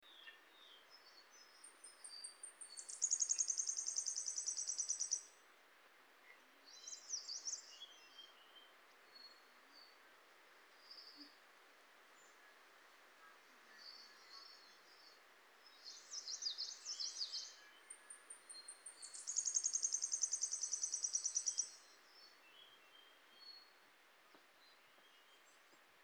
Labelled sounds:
Gansu Leaf Warbler (Phylloscopus kansuensis)
- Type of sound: song
- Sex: male
- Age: adult
- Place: 太子垭, Hubei Province Shen Nongjia NR, China
- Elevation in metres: 2600
- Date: 2023-05-13 11:12